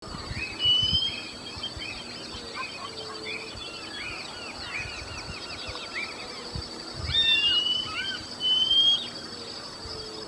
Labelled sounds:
Striped Cuckoo (Tapera naevia)
- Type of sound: call
- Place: 07001 Arroio Santa Bárbara - Pelotas, Rio Grande do Sul, Brazil
- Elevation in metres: 0
- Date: 2006-11-12 08:03